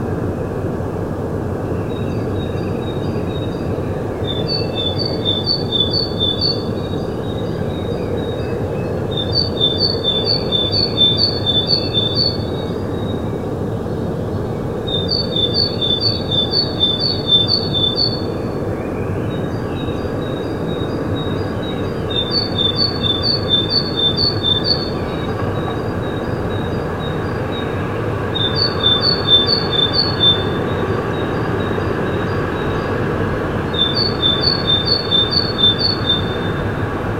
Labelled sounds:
Great Tit (Parus major)
- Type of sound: song
- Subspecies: major
- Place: IJsselstein, IJsselstein, Utrecht, Netherlands
- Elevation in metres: 0
- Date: 2021-04-02 05:55